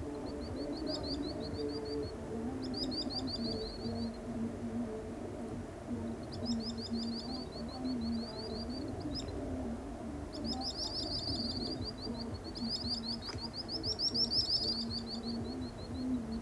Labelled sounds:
Common Sandpiper (Actitis hypoleucos)
- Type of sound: call